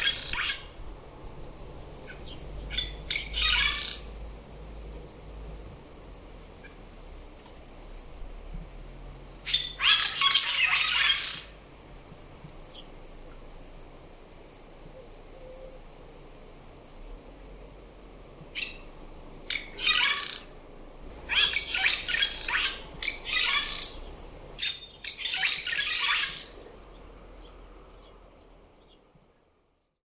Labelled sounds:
Red-rumped Swallow (Cecropis daurica)